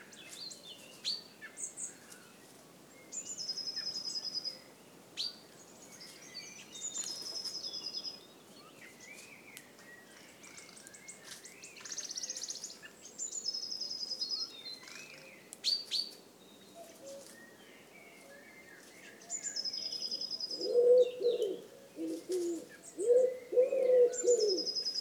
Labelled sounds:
Common Wood Pigeon (Columba palumbus)
- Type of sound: song